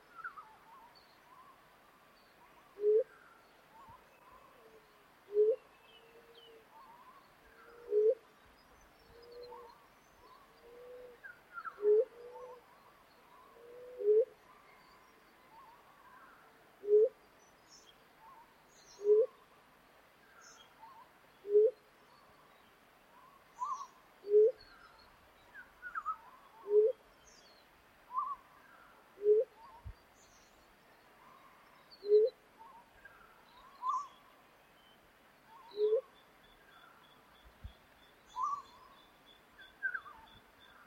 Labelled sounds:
Wetar Ground Dove (Pampusana hoedtii)
- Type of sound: song